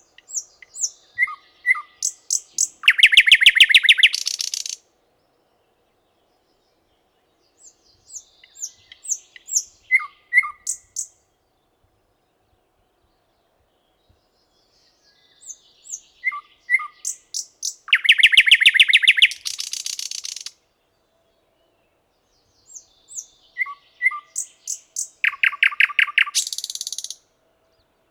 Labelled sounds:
Thrush Nightingale (Luscinia luscinia)
- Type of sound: song